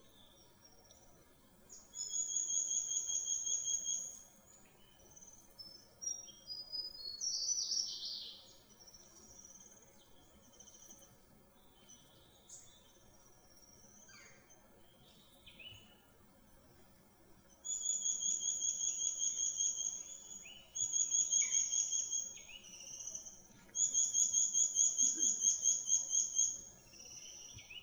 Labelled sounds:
Long-tailed Sibia (Heterophasia picaoides)
- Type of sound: song
- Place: Bao Shan Shi, Yun Nan Sheng, China
- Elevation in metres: 1600
- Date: 2023-01-28 10:57